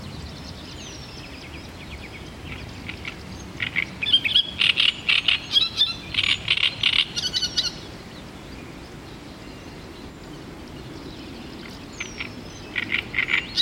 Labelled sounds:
Great Reed Warbler (Acrocephalus arundinaceus)
- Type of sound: song
- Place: Rügen (near Bergen auf Rügen), Mecklenburg-Vorpommern, Germany
- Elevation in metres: 30
- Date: 2012-04-15 08:30